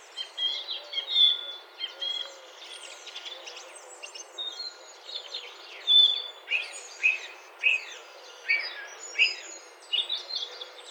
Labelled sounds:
Song Thrush (Turdus philomelos)
- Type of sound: song